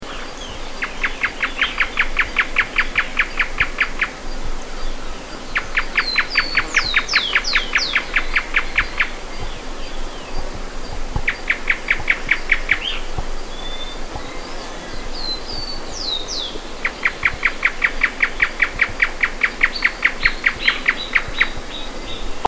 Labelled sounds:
Serra Antwren (Formicivora serrana)
- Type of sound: song
- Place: Caraça Sanctuary Private Reserve, Catas Altas, Minas Gerais, Brazil
- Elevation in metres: 1300
- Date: 2016-10-12 07:00